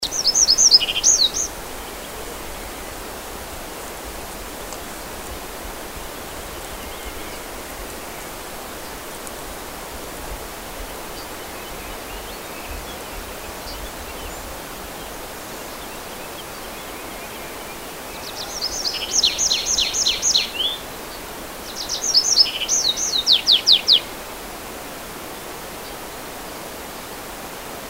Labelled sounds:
Tree Pipit (Anthus trivialis)
- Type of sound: song
- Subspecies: trivialis
- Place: Plateau de Beille, Pech, Midi-Pyrenees, France
- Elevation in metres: 1800
- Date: 2011-05-15
- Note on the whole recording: Singing and parachuting onto a bush on the rocky slope next to the road